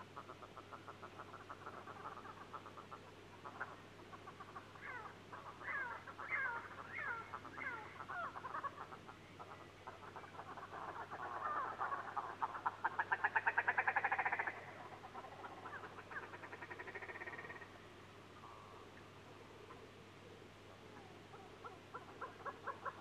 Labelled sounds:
Willow Ptarmigan (Lagopus lagopus)